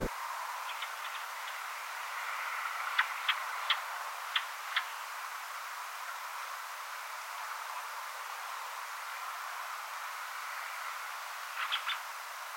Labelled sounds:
Ring Ouzel (Turdus torquatus)
- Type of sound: call
- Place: Lyfjorddalen, Tromsø, Troms, Norway
- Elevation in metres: 80
- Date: 2017-05-03 06:00